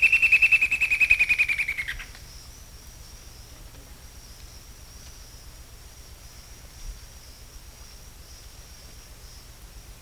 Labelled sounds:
White-browed Antbird (Myrmoborus leucophrys)
- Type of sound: song